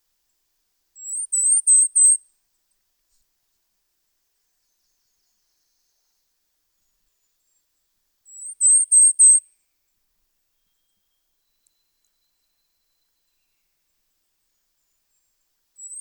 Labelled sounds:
Cape May Warbler (Setophaga tigrina)
- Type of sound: song